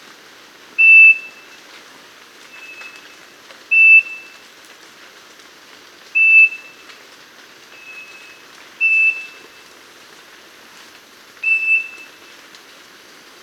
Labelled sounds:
Short-tailed Scimitar Babbler (Napothera danjoui)
- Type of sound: song